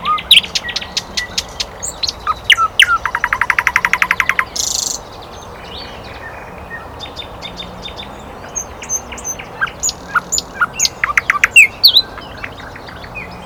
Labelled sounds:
Thrush Nightingale (Luscinia luscinia)
- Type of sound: song